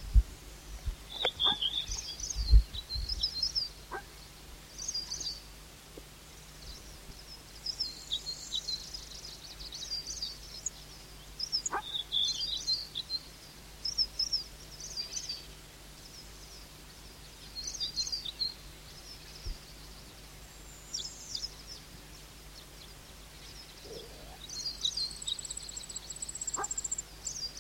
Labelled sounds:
White Eared Pheasant (Crossoptilon crossoptilon)
- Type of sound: call